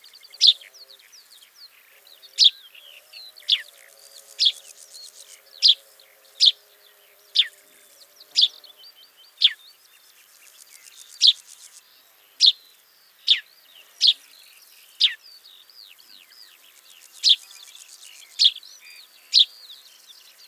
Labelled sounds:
Eurasian Tree Sparrow (Passer montanus)
- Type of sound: call